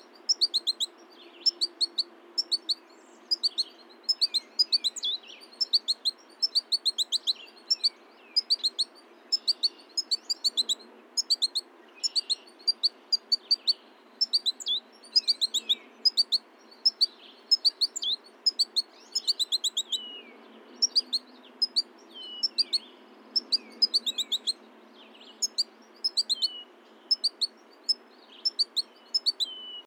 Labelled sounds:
American Goldfinch (Spinus tristis)
- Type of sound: song